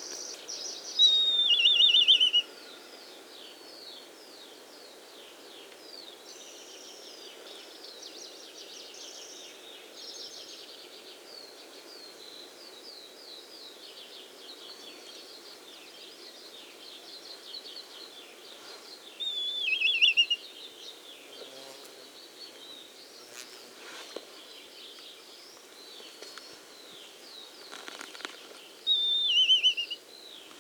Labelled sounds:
Black Kite (Milvus migrans)
- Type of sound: begging call